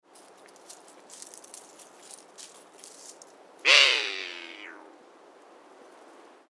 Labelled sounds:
Giant Coua (Coua gigas)
- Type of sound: call
- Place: Zombitse NP, Toliara Prov., Madagascar
- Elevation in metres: 800
- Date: 2019-08-07